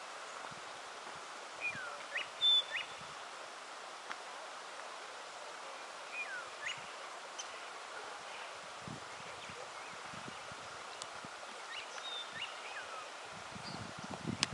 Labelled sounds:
Blue Mockingbird (Melanotis caerulescens)
- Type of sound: song
- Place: Morelia, Michoacán, Mexico
- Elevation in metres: 2000
- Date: 2013-03-26 07:30
- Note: Amplificado 1.3 db, Filtro High pass 6db